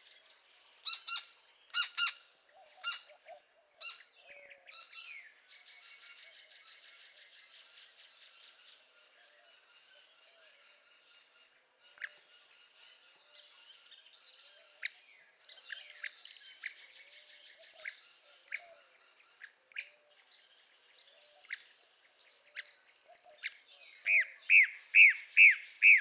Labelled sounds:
Brown-crested Flycatcher (Myiarchus tyrannulus)
- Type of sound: call